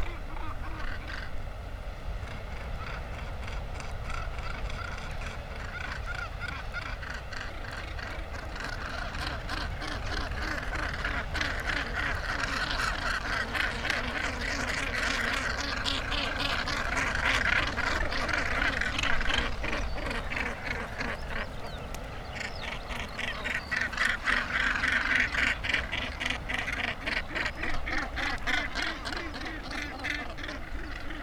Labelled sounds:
Northern Gannet (Morus bassanus)